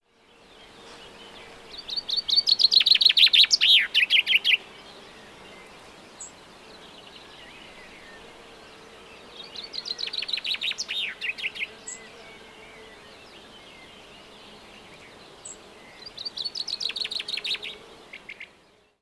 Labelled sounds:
Common Chaffinch (Fringilla coelebs)
- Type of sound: song
- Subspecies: moreletti
- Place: S.Miguel, Açores, Portugal
- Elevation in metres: 280
- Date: 2015-07-03 15:00